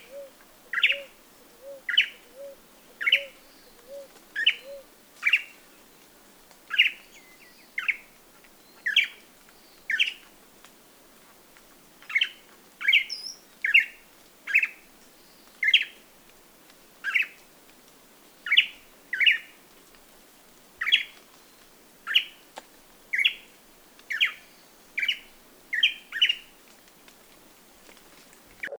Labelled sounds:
Long-billed Wren (Cantorchilus longirostris)
- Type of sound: chamado